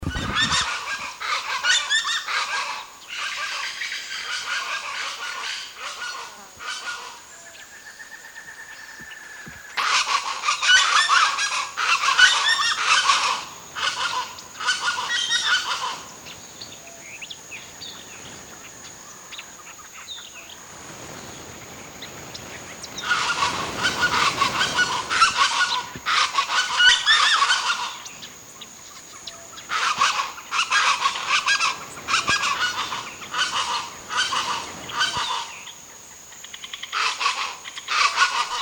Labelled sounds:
Plain Chachalaca (Ortalis vetula)
- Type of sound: call, song
- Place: Rio Bravo Research Area, Orange Walk Dist., Belize
- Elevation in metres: 100
- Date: 1994-02-24
- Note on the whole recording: Natural group chorus, some calls